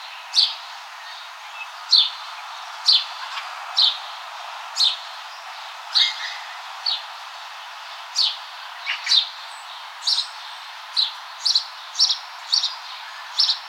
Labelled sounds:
House Sparrow (Passer domesticus)